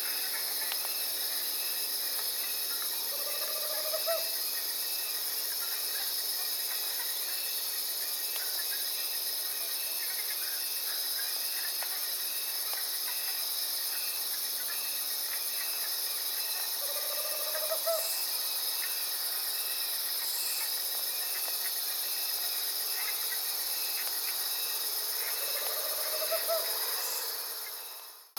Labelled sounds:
Tropical Screech Owl (Megascops choliba)
- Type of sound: song